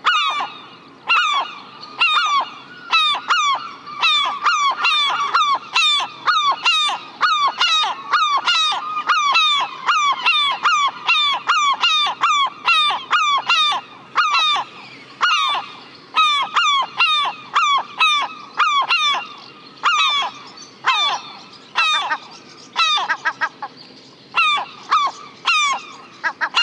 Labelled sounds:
European Herring Gull (Larus argentatus)
- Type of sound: alarm call